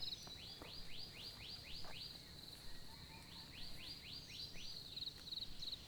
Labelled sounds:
Black-naped Monarch (Hypothymis azurea)
- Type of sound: song
- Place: Protection forest, first point count on forest edge, Laos university demostration forest, Vientiane Prefecture, Laos
- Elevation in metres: 240
- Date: 2018-11-05 07:30